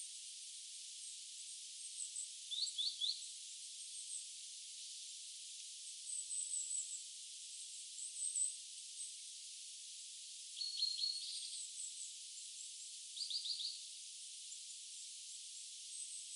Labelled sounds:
Goldcrest (Regulus regulus)
- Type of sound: call